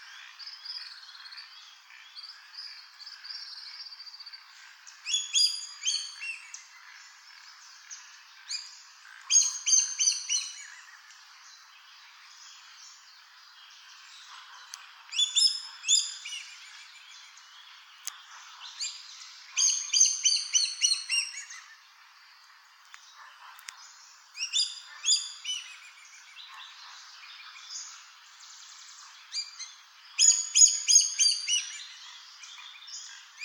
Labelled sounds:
Common Black Hawk (Buteogallus anthracinus)
- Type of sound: song